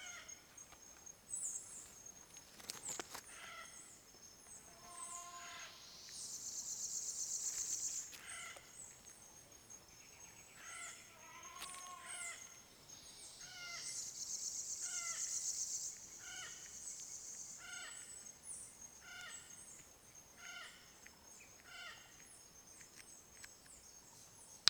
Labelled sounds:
Yellow-billed Amazon (Amazona collaria)
- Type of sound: call